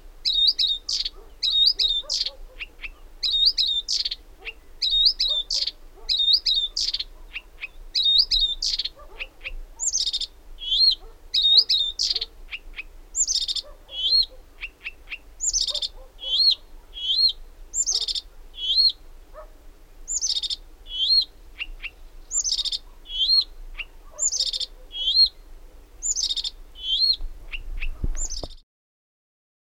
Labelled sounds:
Blyth's Reed Warbler (Acrocephalus dumetorum)
- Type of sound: song